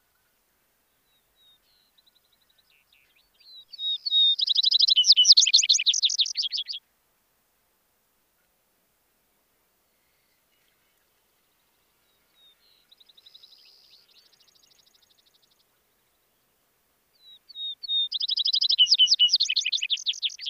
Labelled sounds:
Vesper Sparrow (Pooecetes gramineus)
- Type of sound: song